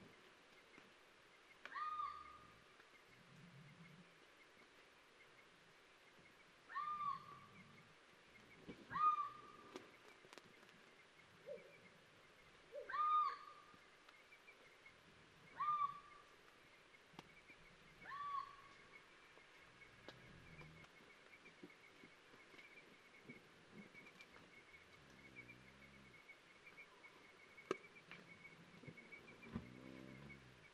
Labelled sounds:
Mottled Owl (Strix virgata)
- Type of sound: call